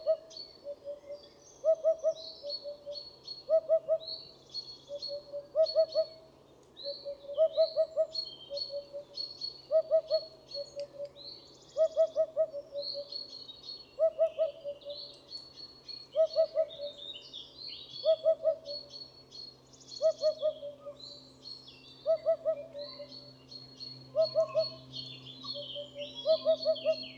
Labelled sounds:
Eurasian Hoopoe (Upupa epops)